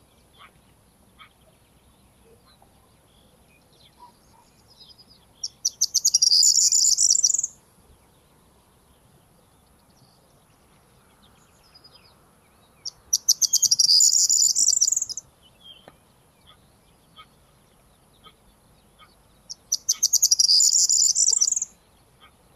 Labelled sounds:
Corn Bunting (Emberiza calandra)
- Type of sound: song